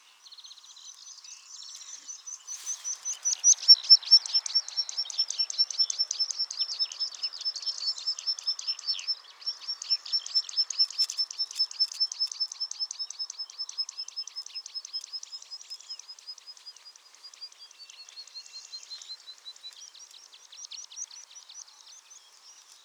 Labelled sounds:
Meadow Pipit (Anthus pratensis)
- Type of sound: song
- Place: Chavenay, Yvelines, Île-de-France, France
- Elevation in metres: 130
- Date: 2020-05-02 11:00